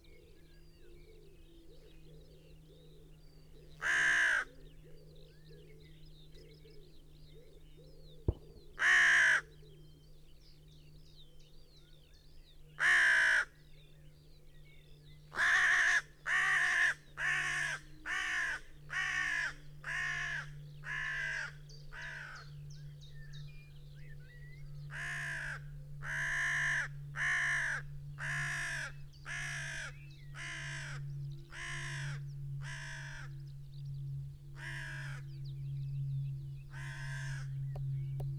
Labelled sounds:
Carrion Crow (Corvus corone)